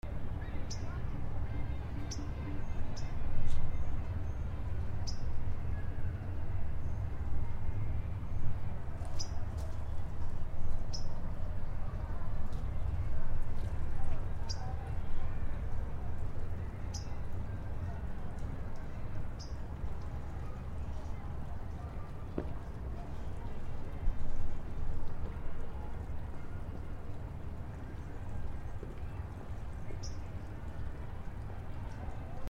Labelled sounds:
Northern Waterthrush (Parkesia noveboracensis)
- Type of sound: call
- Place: Jardin Botanico, Quito, Ecuador
- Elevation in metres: 2800
- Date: 2009-12-06 12:07